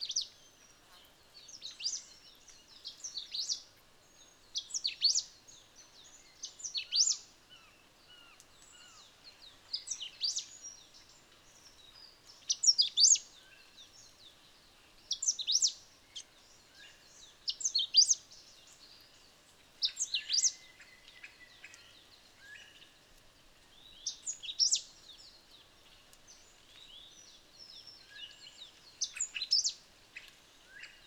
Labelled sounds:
Tytler's Leaf Warbler (Phylloscopus tytleri)
- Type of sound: song